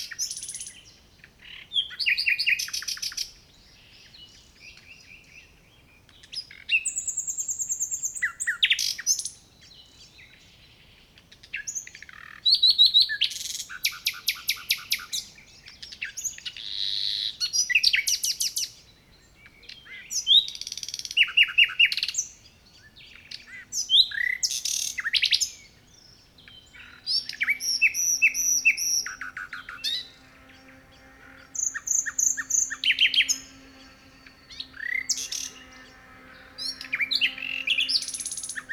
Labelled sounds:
Common Nightingale (Luscinia megarhynchos)
- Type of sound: song